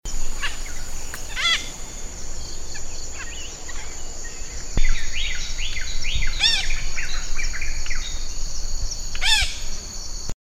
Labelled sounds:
Red-breasted Parakeet (Psittacula alexandri)
- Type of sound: call
- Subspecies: fasciata
- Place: Seima Biodiversity Conservation Area - trails behind HQ, Cambodia
- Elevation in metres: 140
- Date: 2012-03-21 10:00
- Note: calls whilst feeding near the HQ. [This cut consists of two smaller cuts pasted together]